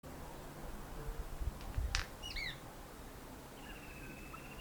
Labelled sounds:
White-bearded Manakin (Manacus manacus)
- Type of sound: call
- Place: Bituima, Cundinamarca, Colombia
- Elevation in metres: 1600
- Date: 2014-06-20 11:00